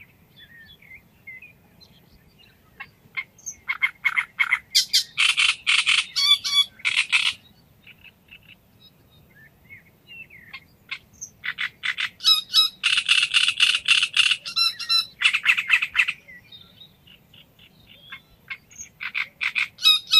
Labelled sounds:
Great Reed Warbler (Acrocephalus arundinaceus)
- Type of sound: song